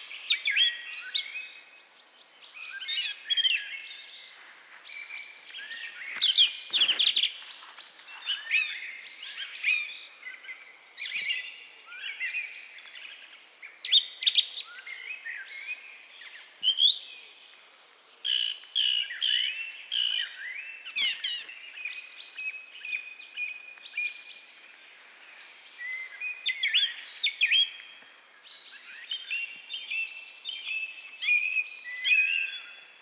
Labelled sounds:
Song Thrush (Turdus philomelos)
- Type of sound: song